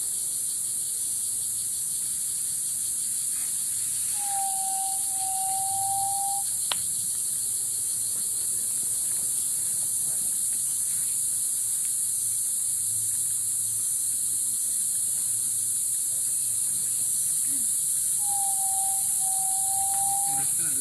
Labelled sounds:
Slaty-breasted Tinamou (Crypturellus boucardi)
- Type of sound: song
- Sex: male
- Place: Estación Biológica La Selva, Sarapiqui, Heredia, Costa Rica
- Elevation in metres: 70
- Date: 2019-03-15 11:00
- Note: Seen singing!